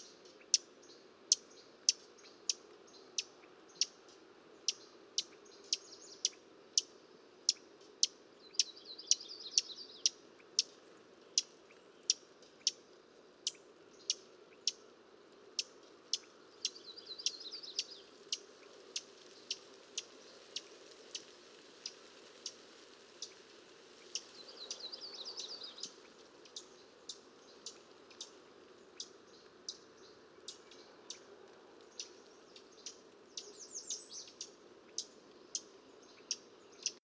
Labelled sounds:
Lincoln's Sparrow (Melospiza lincolnii)
- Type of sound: call